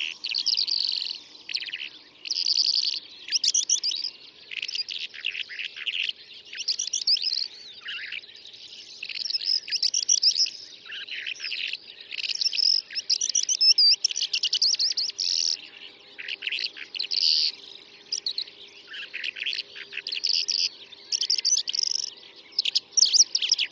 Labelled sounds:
Calandra Lark (Melanocorypha calandra)